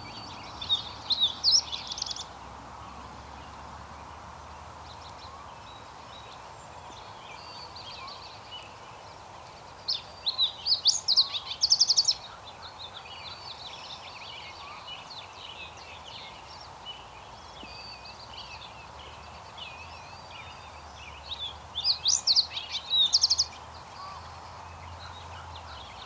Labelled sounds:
Sooty Fox Sparrow (Passerella unalaschcensis)